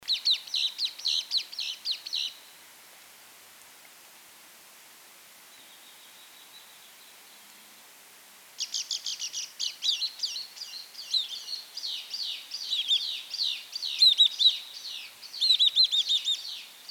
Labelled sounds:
Cape Rockjumper (Chaetops frenatus)
- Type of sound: call, song
- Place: Theewaterskloof Local Municipality, Overberg District Municipality, Western Cape, South Africa
- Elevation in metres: 550
- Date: 2019-10-19 08:01